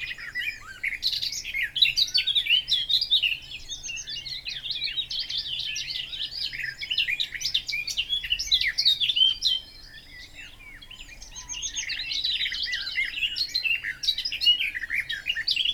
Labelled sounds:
Garden Warbler (Sylvia borin)
- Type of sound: song